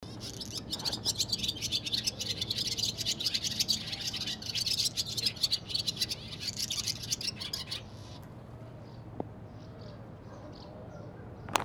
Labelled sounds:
Barn Swallow (Hirundo rustica)
- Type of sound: song
- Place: Mykolaivs'kyi district, Lviv Oblast, Ukraine
- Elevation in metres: 260
- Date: 2018-07-21 11:30